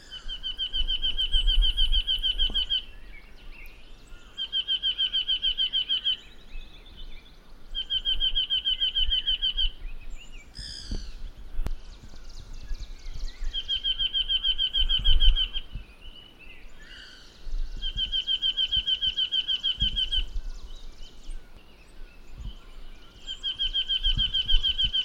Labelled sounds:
Yunnan Nuthatch (Sitta yunnanensis)
- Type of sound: call, song
- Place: Walong area (below Helmet Top), India
- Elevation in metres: 2100
- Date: 2015-04-30 06:30
- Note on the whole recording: Open pine forest. In mixed feeding flock with Bar-tailed Treecreeper, Green-backed Tit